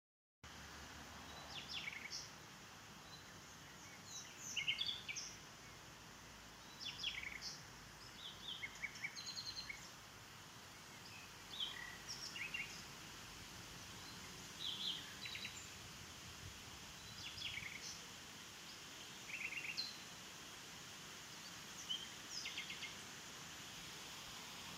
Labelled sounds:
Common Nightingale (Luscinia megarhynchos)
- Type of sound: song
- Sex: male
- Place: S.R.71 Corsalone Nc.1 (near Corsalone), Provincia di Arezzo, Toscana, Italy
- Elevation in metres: 320
- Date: 2020-06-07 16:00